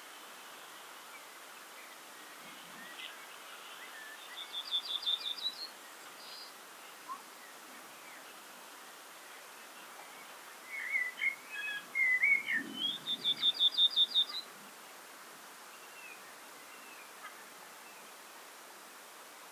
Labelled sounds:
Common Blackbird (Turdus merula)
- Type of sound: song